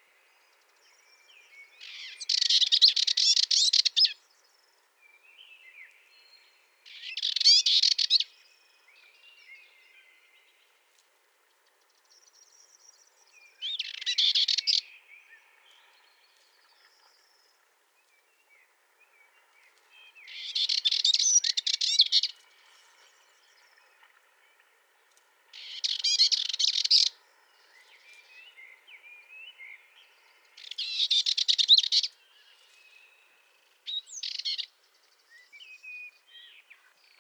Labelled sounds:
Dartford Warbler (Curruca undata)
- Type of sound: song